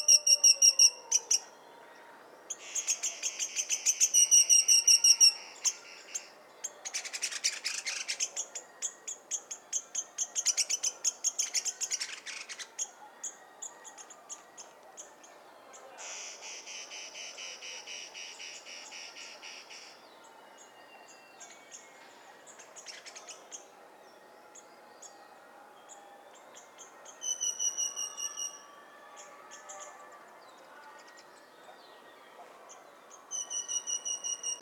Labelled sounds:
Black-headed Sibia (Heterophasia desgodinsi)
- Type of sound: call